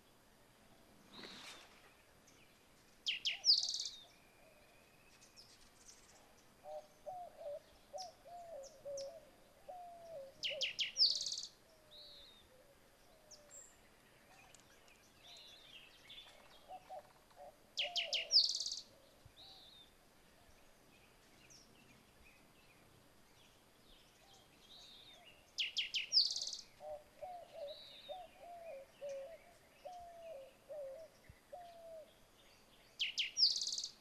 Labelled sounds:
Spotted Towhee (Pipilo maculatus)
- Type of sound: song